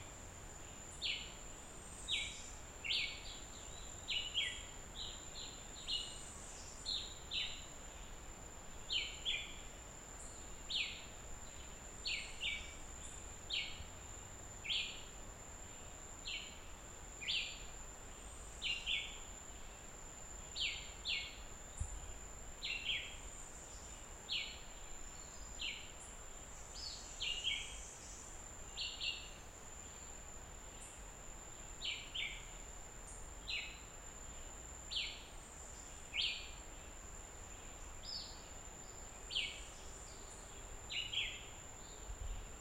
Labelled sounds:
Black-whiskered Vireo (Vireo altiloquus)
- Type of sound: song